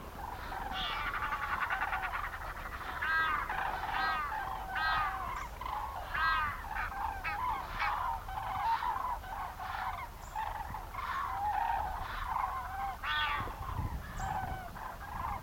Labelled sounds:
Egyptian Goose (Alopochen aegyptiaca)
- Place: Moheda Alta (balsa), Badajoz, Extremadura, Spain
- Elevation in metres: 320
- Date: 2021-11-10 11:00
- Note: Gran grupo